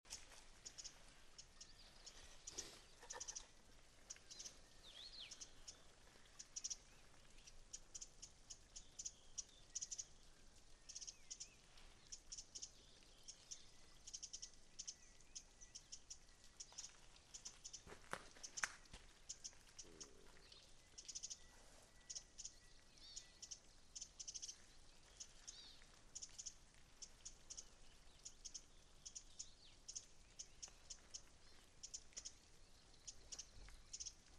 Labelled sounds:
Eurasian Wren (Troglodytes troglodytes)
- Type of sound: call
- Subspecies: szetschuanus
- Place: near Huayanzi tunnel, Balang Shan, Sichuan, China
- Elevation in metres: 3500
- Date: 2016-05-22 07:30